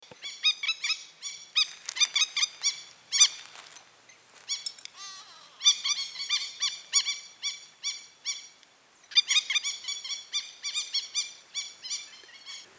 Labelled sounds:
African Wattled Lapwing (Vanellus senegallus)
- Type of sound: alarm call, call, flight call
- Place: Kruger Park (near Sabie Park), Ehlanzeni, Mpumalanga, South Africa
- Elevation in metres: 300
- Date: 2018-07-26 10:17
- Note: A Wattled Lapwing at a watering hole at Sabi Sabi. With an aside at one point from a Grey Go-away-bird